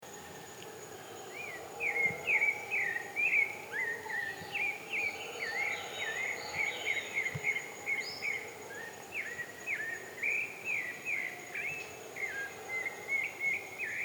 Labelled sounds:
Pale-breasted Thrush (Turdus leucomelas)
- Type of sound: song
- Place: Reserva Ecológica dos Petroleiros, Tinguá, Nova Iguaçu, RJ, Brazil
- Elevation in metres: 80
- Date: 2014-09-10 18:00